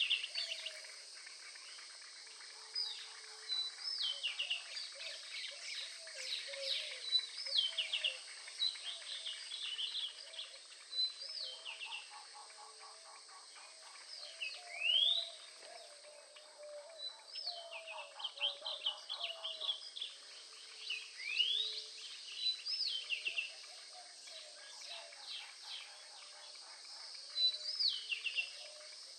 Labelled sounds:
Cinnamon-bellied Saltator (Saltator grandis)
- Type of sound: song